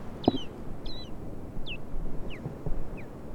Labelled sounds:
Western Osprey (Pandion haliaetus)
- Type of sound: flight call
- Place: Dhofar Governorate, Oman
- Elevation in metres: 20
- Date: 2019-11-20 14:00
- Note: Unedited record. ME66 + Zoom H5